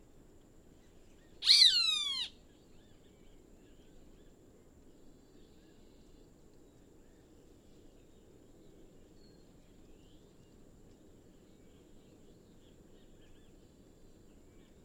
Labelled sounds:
Roadside Hawk (Rupornis magnirostris)
- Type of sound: song
- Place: Minatitlan, refineria de SAnta Alejandrina, Veracruz, Mexico
- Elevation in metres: 40
- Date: 2016-06-03 10:30
- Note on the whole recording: wildtronics mono amplified DR05 perched